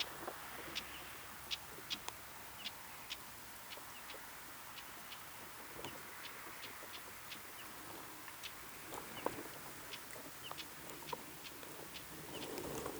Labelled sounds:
Booted Warbler (Iduna caligata)